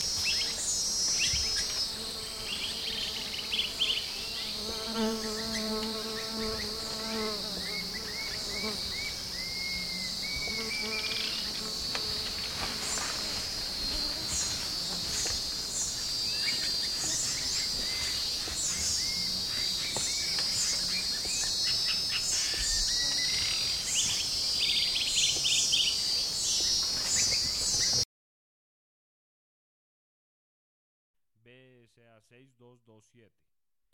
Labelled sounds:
Bronzy Jacamar (Galbula leucogastra)